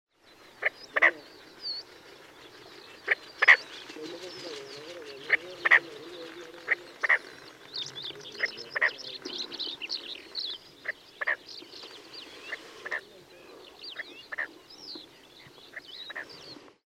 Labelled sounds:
Chestnut-bellied Sandgrouse (Pterocles exustus)